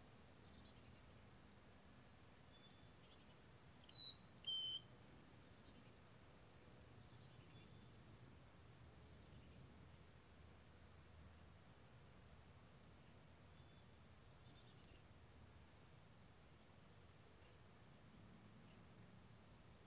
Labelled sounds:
Carolina Chickadee (Poecile carolinensis)